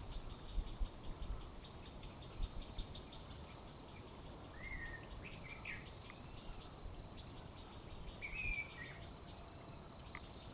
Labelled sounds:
Grey-winged Blackbird (Turdus boulboul)
- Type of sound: song